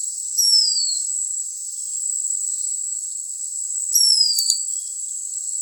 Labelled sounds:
White-whiskered Puffbird (Malacoptila panamensis)
- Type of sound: song
- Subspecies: poliopis
- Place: Luis Vargas Torres (Cab. en Playa de Oro) (near Playa de Oro), Eloy Alfaro, Esmeraldas, Ecuador
- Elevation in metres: 90
- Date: 2019-11-06 10:30